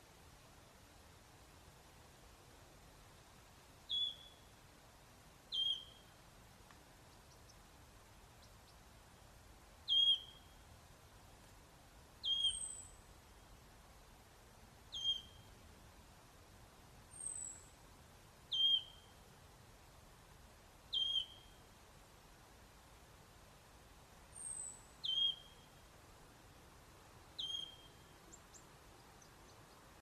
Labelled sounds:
Wood Warbler (Phylloscopus sibilatrix)
- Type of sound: call